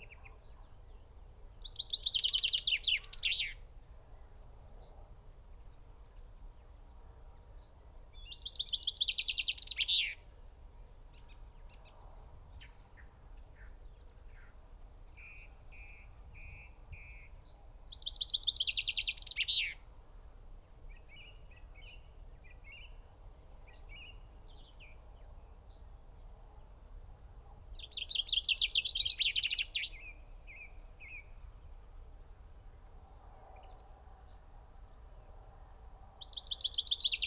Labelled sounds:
Common Chaffinch (Fringilla coelebs)
- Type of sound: song